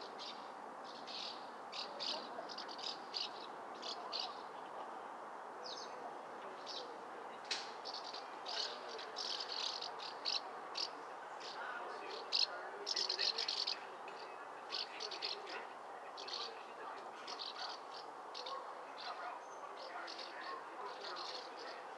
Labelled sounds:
Common House Martin (Delichon urbicum)
- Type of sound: flight call